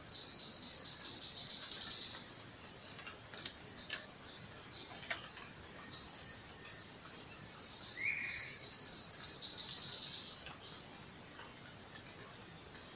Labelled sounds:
Dot-winged Antwren (Microrhopias quixensis)
- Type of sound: song